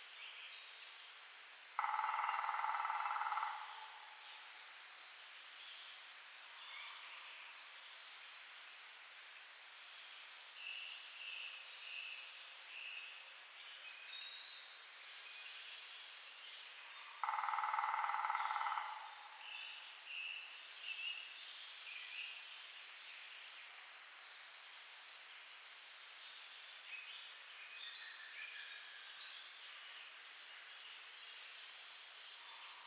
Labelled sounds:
Grey-headed Woodpecker (Picus canus)
- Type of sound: drumming